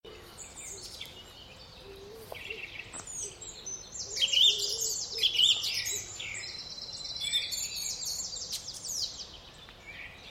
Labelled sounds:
Song Thrush (Turdus philomelos)
- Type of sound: song
- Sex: male
- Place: Poitiers, Vienne, Nouvelle-Aquitaine, France
- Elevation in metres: 80
- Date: 2018-04-14 06:30
- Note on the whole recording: River bank. Perched atop a tree. Another song thrush is singing nearby (left channel) No cut in the recording. First part of a one hour-long recording